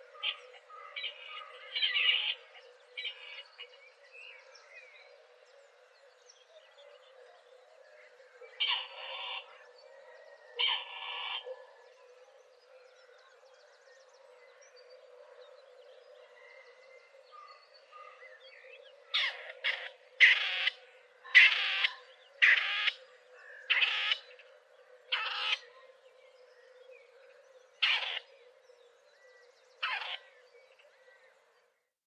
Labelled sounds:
Grey Partridge (Perdix perdix)
- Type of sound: song